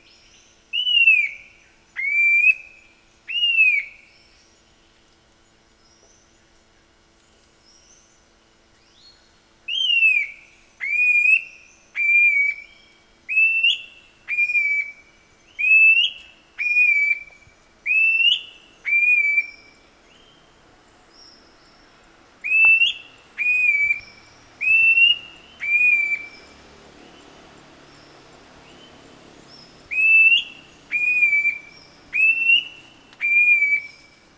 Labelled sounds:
Falcated Wren-Babbler (Ptilocichla falcata)
- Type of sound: song